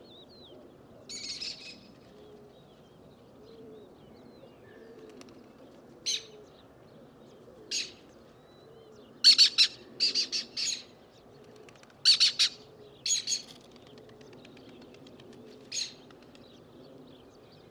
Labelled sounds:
Lesser Kestrel (Falco naumanni)
- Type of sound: call